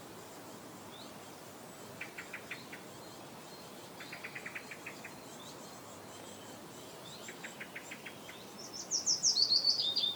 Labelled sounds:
Willow Warbler (Phylloscopus trochilus)
- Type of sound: song